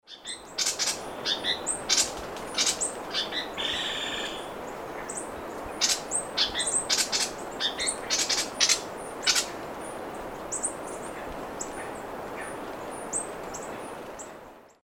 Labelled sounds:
Sepia-brown Wren (Cinnycerthia olivascens)
- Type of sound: call
- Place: Napo: 'Cabañas San Isidro', 1-2 km SW Cosanga, Ecuador
- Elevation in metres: 2100